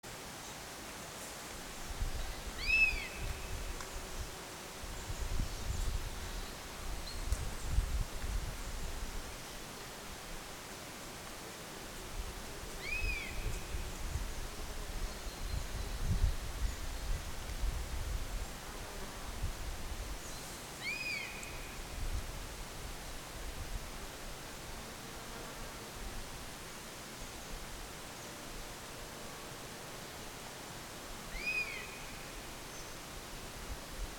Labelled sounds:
European Honey Buzzard (Pernis apivorus)
- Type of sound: flight call
- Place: Yurinskiy Rayon, Mari El Republic, Russian Federation
- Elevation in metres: 70
- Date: 2019-08-21 07:30